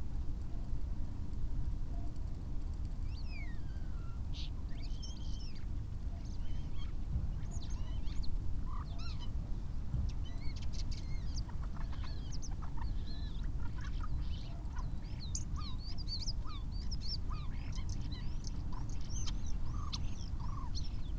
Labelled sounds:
Common Starling (Sturnus vulgaris)